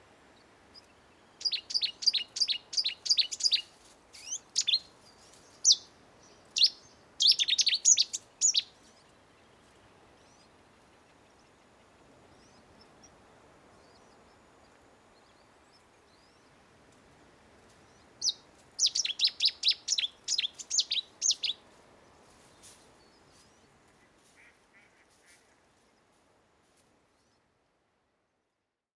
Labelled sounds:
Cetti's Warbler (Cettia cetti)
- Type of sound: song